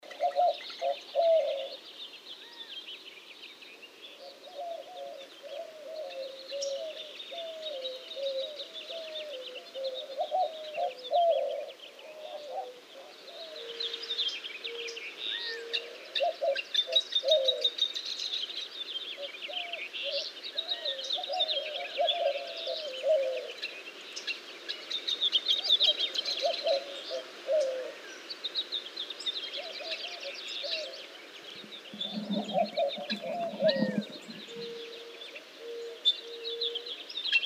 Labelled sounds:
White-winged Dove (Zenaida asiatica)
- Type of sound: song
- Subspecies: mearnsi
- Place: San Simon Cienega, Cochise County, Arizona, United States
- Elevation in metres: 1100
- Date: 2015-04-24 07:38